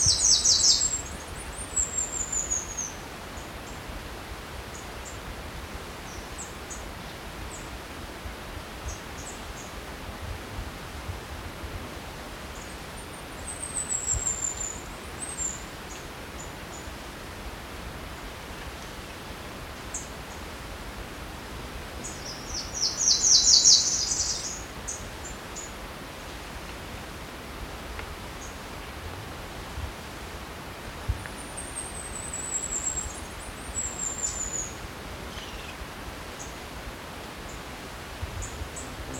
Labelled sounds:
Golden-eyed Flowerpiercer (Diglossa glauca)
- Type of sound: song